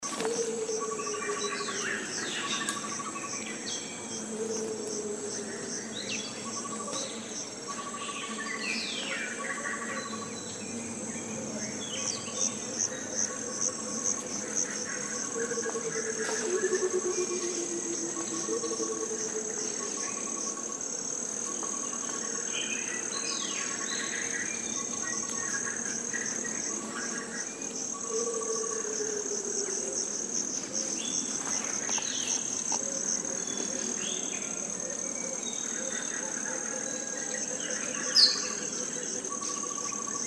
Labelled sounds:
White-browed Coucal (Centropus superciliosus)
- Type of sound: song
- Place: Jozani, Kati, Unguja South Region, Tanzania
- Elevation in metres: 10
- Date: 2019-10-02 07:30